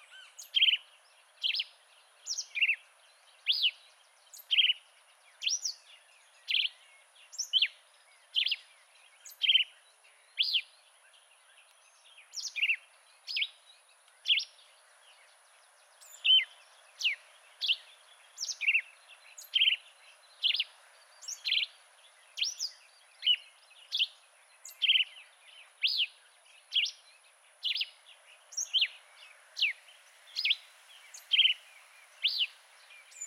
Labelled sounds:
Yellow-green Vireo (Vireo flavoviridis)
- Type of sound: song